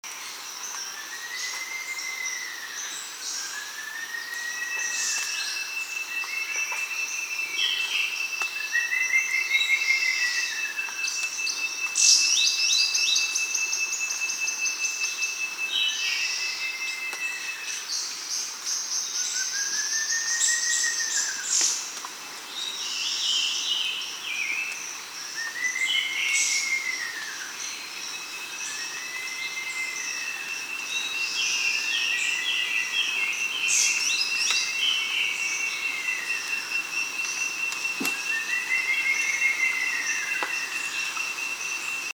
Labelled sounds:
Spot-breasted Antvireo (Dysithamnus stictothorax)
- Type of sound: song
- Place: Boa Nova, BA - wet forest, Brazil
- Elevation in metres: 700
- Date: 2002-07-23 10:55
- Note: humid forest - three birds in separate trees - one male seen - breast appeared streaked, not spotted